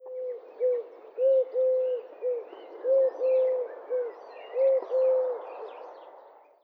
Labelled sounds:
Eurasian Collared Dove (Streptopelia decaocto)
- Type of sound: song
- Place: Marais-Vernier, Eure, Normandie, France
- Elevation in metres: 0
- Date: 2020-06-09 19:09
- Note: Tascam DR05 and Dodotronic AOL parabole